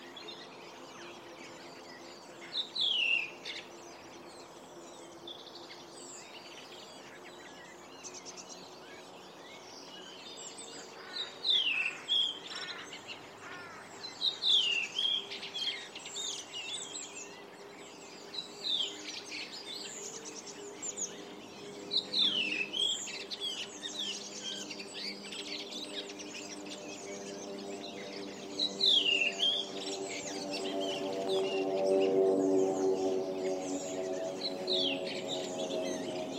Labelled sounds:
Redwing (Turdus iliacus)
- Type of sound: song
- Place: Bradford District (near Bingley), West Yorkshire, England, United Kingdom
- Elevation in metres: 170
- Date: 2015-03-22 09:00
- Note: Gain increased a little in Audacity software. A flock of several Redwing present all singing a subsong among themselves, not broadcasting as they would marking a territory. One bird started to sing louder than the others